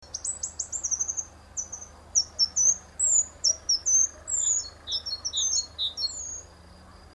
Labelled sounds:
Short-toed Treecreeper (Certhia brachydactyla)
- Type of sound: alarm call
- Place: Margem do Rio Minho, Vila Nova de Cerveira, Viana do Castelo, Portugal
- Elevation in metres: 0
- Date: 2018-06-22 19:44